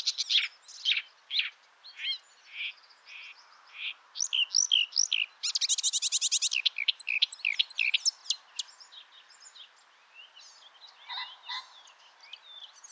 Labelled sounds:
Marsh Warbler (Acrocephalus palustris)
- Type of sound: song